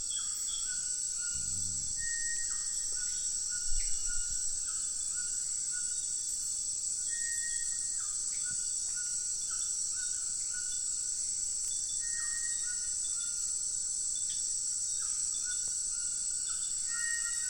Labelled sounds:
Cinereous Tinamou (Crypturellus cinereus)
- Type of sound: song